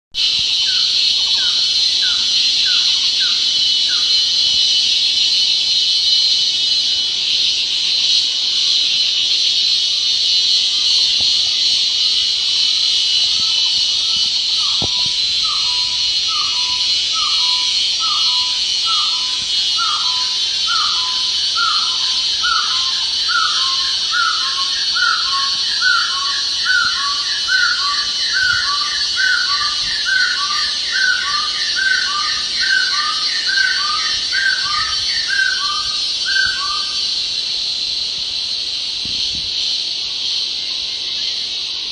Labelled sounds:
Hainan Partridge (Arborophila ardens)
- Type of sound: song
- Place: Jianfengling Nature Reserve, Hainan Island, China
- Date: 2013-06-06